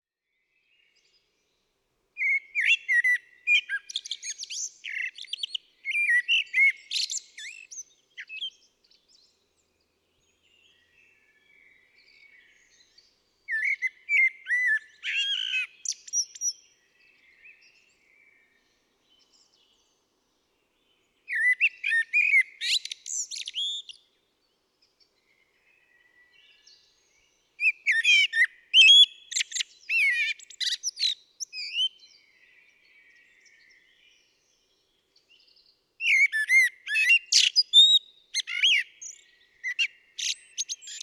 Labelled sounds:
Common Blackbird (Turdus merula)
- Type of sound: song
- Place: Norra Långsbo, Delsbo, Hälsingland, Sweden
- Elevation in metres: 50
- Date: 2022-06-26 00:32
- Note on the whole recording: SNR: 65 dB(ISO/ITU) Recorded: General observations: Younger pine trees grow densely. Common Blackbird sings from the top of a pine tree. Blackbirds also singing in the background. Clear skies. Temperature: 17°C/62.6°F. Northerly wind, light breeze. Sound classification and description: Cramp, S. (1988) The Birds of the Western Palearctic, Volume 5: Tyrant Flycatchers to Thrushes. Oxford University Press, Oxford. Other distinguishable species: